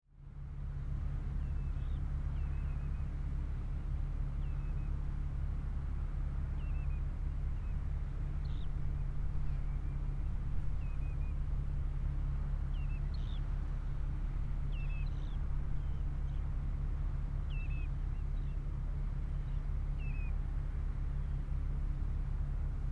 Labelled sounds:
Common Redshank (Tringa totanus)
- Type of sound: flight call
- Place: Grenen, Skagen, Frederikshavn Municipality, North Denmark Region, Denmark
- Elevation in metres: 0
- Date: 2022-08-13 07:30